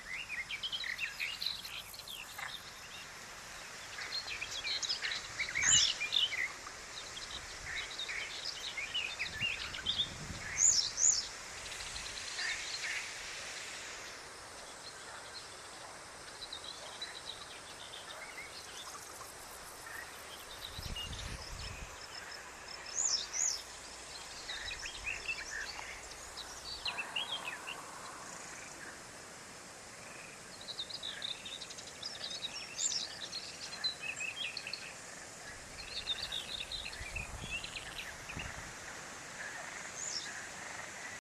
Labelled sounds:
Western Yellow Wagtail (Motacilla flava)
- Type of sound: song